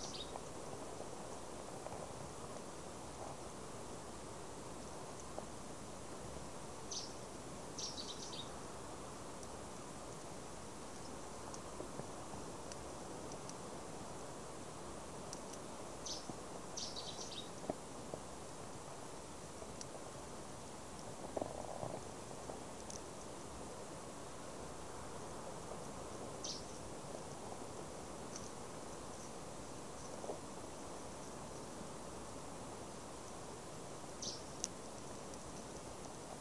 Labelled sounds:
Cetti's Warbler (Cettia cetti)
- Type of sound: song